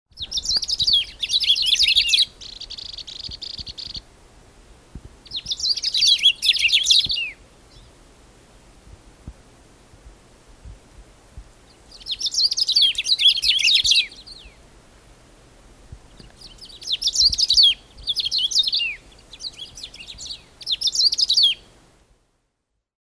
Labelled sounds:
Black-throated Saltator (Saltatricula atricollis)
- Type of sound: song
- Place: Agua Fria Road, Chapada dos Guimaraes, Mato Grosso, Brazil
- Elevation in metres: 650
- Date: 2006-08-03